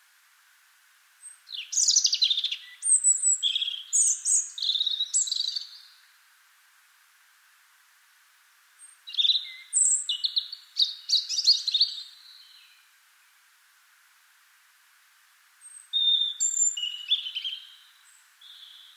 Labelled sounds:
European Robin (Erithacus rubecula)
- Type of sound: song